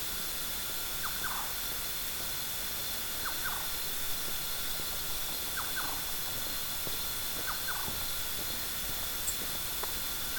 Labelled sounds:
Philippine Nightjar (Caprimulgus manillensis)
- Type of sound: call